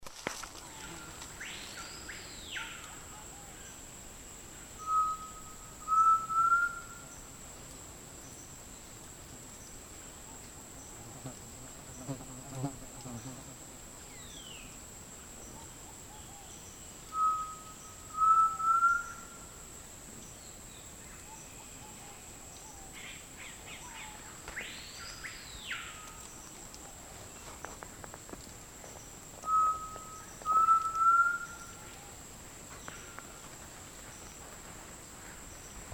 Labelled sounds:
Undulated Tinamou (Crypturellus undulatus)
- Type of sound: song
- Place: Cacha Tigre Post, PN Cordillera Azul, San Martin, Peru
- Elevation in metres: 700
- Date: 2012-10-01 13:30
- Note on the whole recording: Calling from open understory (varzea)